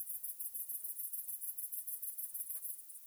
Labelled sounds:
Great Green Bush-cricket (Tettigonia viridissima)
- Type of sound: calling song
- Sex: male
- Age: adult
- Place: Plasmolen, Riethorsterweg, achter zwemvijver, Netherlands
- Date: 2023-06-26